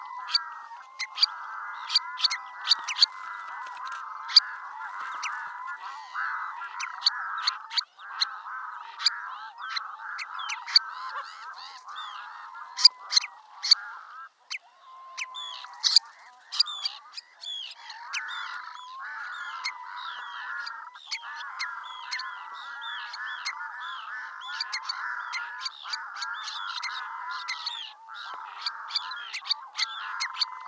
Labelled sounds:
Red-necked Phalarope (Phalaropus lobatus)
- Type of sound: alarm call
- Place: Reykhólar, Westfjords Region, Iceland
- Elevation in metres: 10
- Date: 2018-07-19 05:00